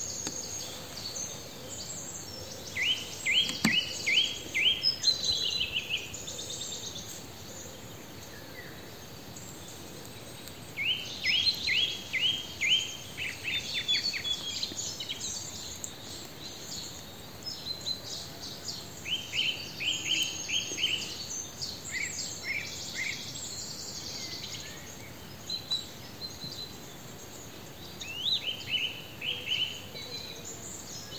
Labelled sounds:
Song Thrush (Turdus philomelos)
- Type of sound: song